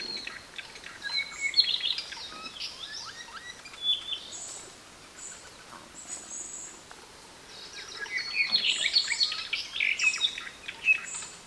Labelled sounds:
Apapane (Himatione sanguinea)
- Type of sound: song